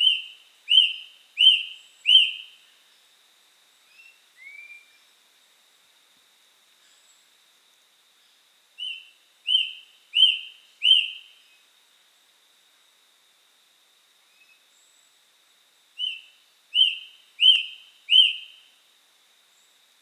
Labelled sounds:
Rusty-breasted Cuckoo (Cacomantis sepulcralis)
- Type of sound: song